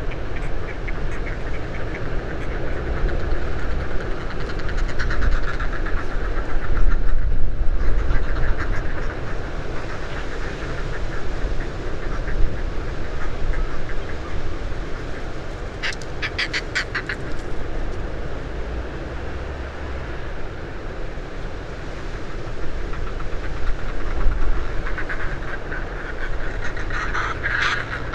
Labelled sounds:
Northern Fulmar (Fulmarus glacialis)
- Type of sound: call